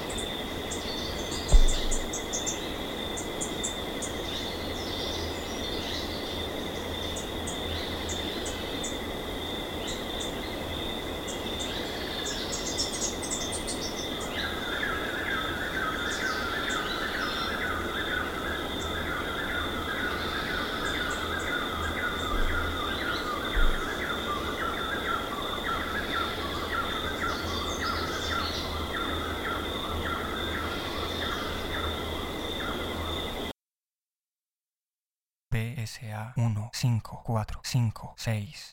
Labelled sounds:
Chestnut Wood Quail (Odontophorus hyperythrus)
- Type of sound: song
- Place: Parque Municipal Campoalegre, Campoalegrito, Santa Rosa de Cabal, Risaralda, Colombia
- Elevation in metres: 2300
- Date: 2004-03-01